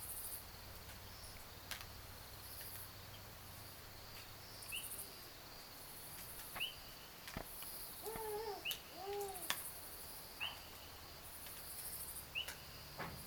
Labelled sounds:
Spotted Eagle-Owl (Bubo africanus)
- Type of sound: call